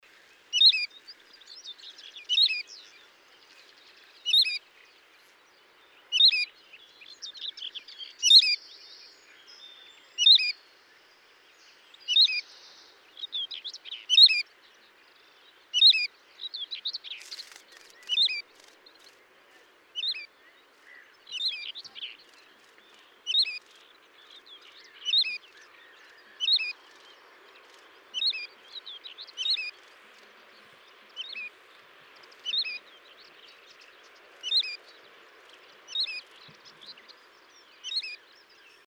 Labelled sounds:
Woodlark (Lullula arborea)
- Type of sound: call
- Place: Zwinbosjes, Knokke-Heist, West-Vlaanderen, Belgium
- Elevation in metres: 0
- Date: 2016-06-13